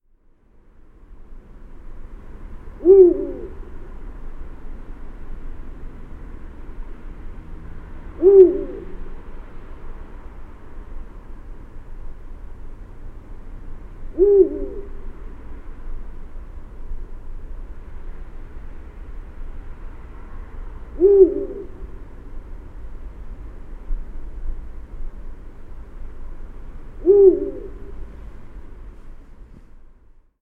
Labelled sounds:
Eurasian Eagle-Owl (Bubo bubo)
- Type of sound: song
- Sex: male
- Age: adult
- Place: Jönköping, Jönköping, Jönköpings län, Sweden
- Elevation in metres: 100
- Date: 2020-01-19 16:30